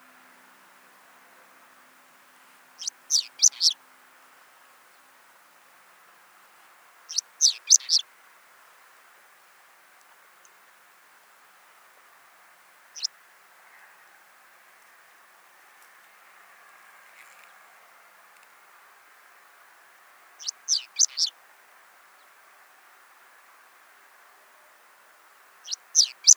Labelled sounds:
Correndera Pipit (Anthus correndera)
- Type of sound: song